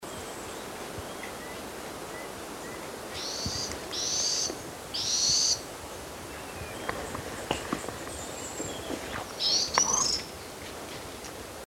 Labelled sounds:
White-banded Tyrannulet (Mecocerculus stictopterus)
- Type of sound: call
- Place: Antioquia: Páramo de Frontino, Colombia
- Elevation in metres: 3150
- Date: 2004-08-13 07:00
- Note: Tape ref. A 437-439